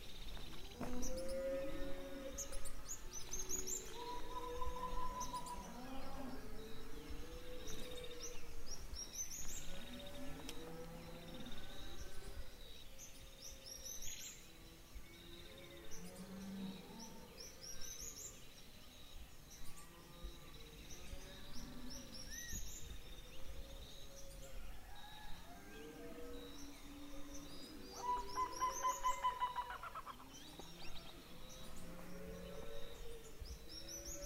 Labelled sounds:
Black-legged Seriema (Chunga burmeisteri)
- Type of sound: song